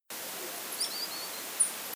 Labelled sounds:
Common Sandpiper (Actitis hypoleucos)
- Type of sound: nocturnal flight call
- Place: Tierra de Barros (near Hornachos), Badajoz, Extremadura, Spain
- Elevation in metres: 550
- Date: 2020-04-13 02:30